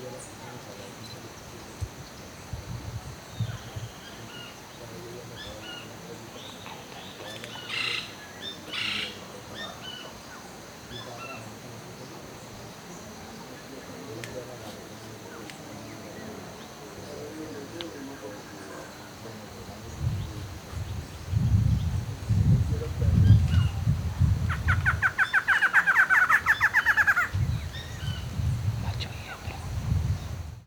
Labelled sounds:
Bar-crested Antshrike (Thamnophilus multistriatus)
- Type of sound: song